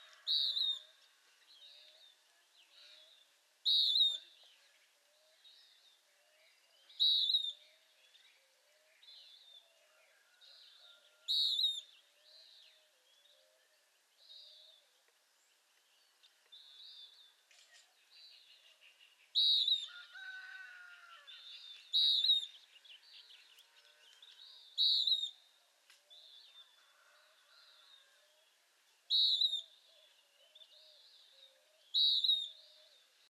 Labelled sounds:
Western Wood Pewee (Contopus sordidulus)
- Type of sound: call